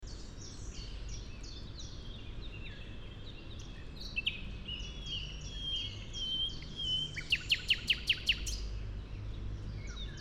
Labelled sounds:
Common Nightingale (Luscinia megarhynchos)
- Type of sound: song
- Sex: male
- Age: adult
- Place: The Confluence Park (near Portet-sur-Garonne), Haute-Garonne, Occitanie, France
- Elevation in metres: 150
- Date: 2018-05-08 09:30